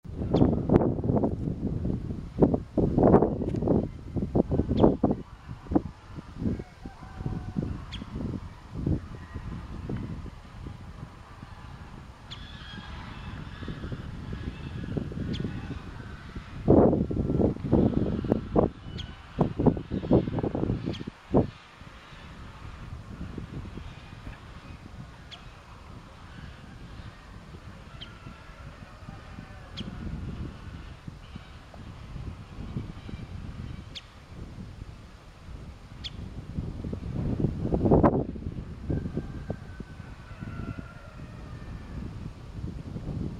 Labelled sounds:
Great Spotted Woodpecker (Dendrocopos major)
- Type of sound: call
- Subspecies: major
- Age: adult
- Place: Toky, Pidvolochys'kyi district, Ternopil's'ka oblast, Ukraine
- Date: 2020-02-14 13:27